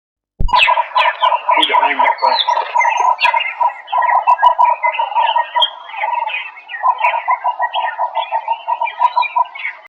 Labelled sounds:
Ross's Turaco (Tauraco rossae)
- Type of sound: call
- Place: Kibungo area, Rwanda
- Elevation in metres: 1406
- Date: 2010-04-25 11:49